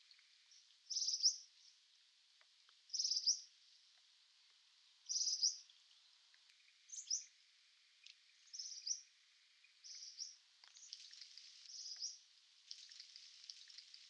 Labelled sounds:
Swinhoe's Minivet (Pericrocotus cantonensis)
- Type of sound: call